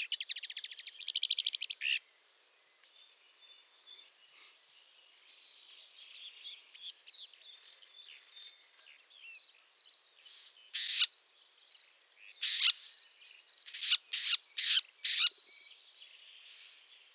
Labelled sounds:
Red-backed Shrike (Lanius collurio)